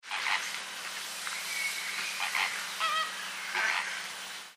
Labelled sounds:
Greater Flamingo (Phoenicopterus roseus)
- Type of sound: flight call
- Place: Cavallino-Treporti (near Ca' Savio), Province of Venice, Veneto, Italy
- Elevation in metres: 0
- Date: 2013-05-22 20:30
- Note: flock of 15 migrant birds